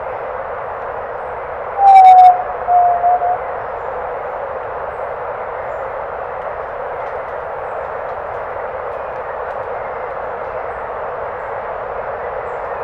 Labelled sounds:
Yellow-legged Tinamou (Crypturellus noctivagus)
- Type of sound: song
- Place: São Martinho, Santa Catarina, Brazil
- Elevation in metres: 80
- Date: 2013-12-08 08:00